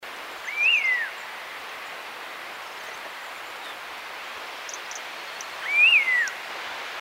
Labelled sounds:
Chestnut-crowned Laughingthrush (Trochalopteron erythrocephalum)
- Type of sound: song
- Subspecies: nigrimentum
- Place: Forest below Takstang Monastery, Paro, Bhutan
- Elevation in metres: 2600
- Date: 2012-11-03 07:30